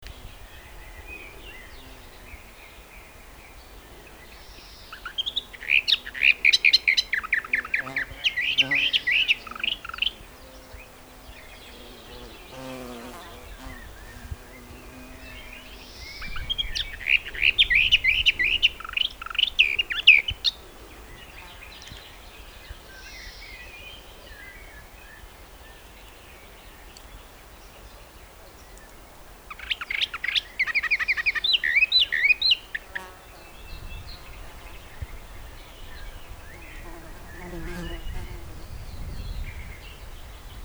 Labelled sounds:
Eastern Orphean Warbler (Curruca crassirostris)
- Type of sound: Sub-song
- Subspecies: crassirostris
- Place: Paklenica, Croatia
- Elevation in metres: 600
- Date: 2011-06-16